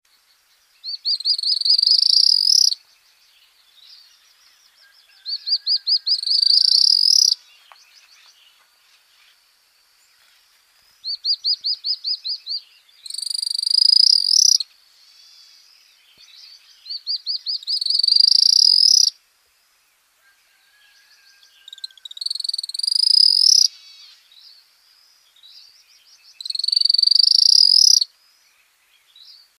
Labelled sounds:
Slender-billed Inezia (Inezia tenuirostris)
- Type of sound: song
- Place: Puente Torres, Lara, Venezuela
- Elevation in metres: 460
- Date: 2009-02-18